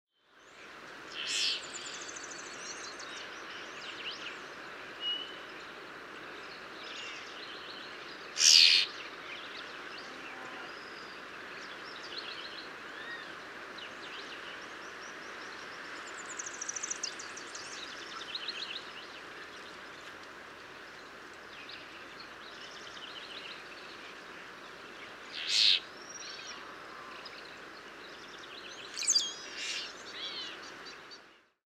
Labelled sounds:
Screaming Cowbird (Molothrus rufoaxillaris)
- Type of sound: call
- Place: Taco Pozo, Chaco, Argentina
- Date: 2013-10-22 08:00